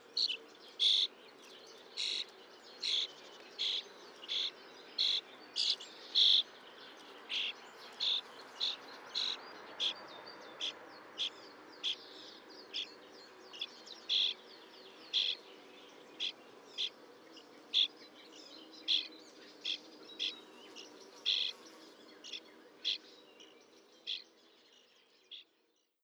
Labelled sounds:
Common Starling (Sturnus vulgaris)